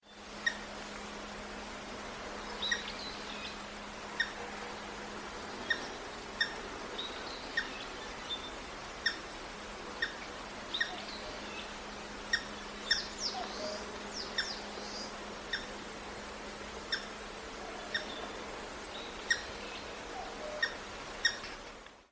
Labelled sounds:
Grey-headed Woodpecker (Picus canus)
- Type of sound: call
- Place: West Daejeon, South Korea
- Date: 2011-05-29 08:01
- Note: Anxiety calls of a male